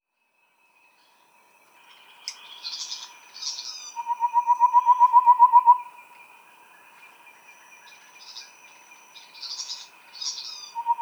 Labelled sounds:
Blue-headed Crested Flycatcher (Trochocercus nitens)
- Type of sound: call, song
- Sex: male
- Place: Gola Rainforest NP, Sierra Leone
- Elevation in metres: 280
- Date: 2023-02-05 08:56